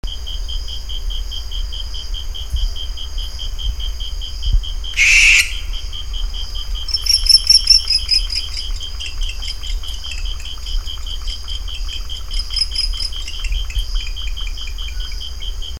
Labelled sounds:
American Barn Owl (Tyto furcata)
- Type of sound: screech and clicks
- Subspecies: tuidara
- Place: PROCOSARA, PN San Rafael, Paraguay
- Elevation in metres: 300
- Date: 2007-03-25